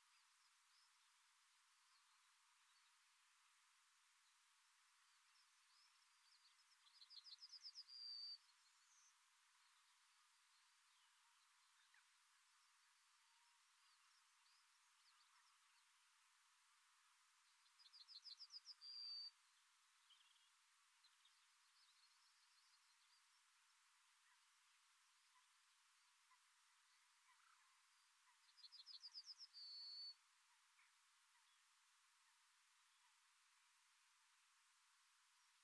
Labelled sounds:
Yellowhammer (Emberiza citrinella)
- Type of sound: song